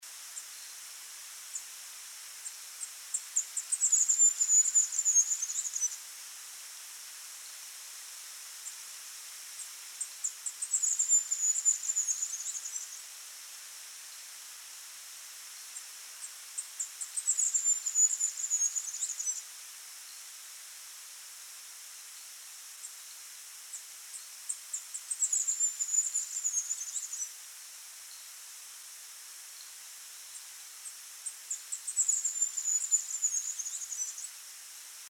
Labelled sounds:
Masked Flowerpiercer (Diglossa cyanea)
- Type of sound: song
- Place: Hacienda Las Cruces (Area La Ceja), Toche, Municipio Ibague, Tolima, Colombia
- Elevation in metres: 2500
- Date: 1998-06-20 08:39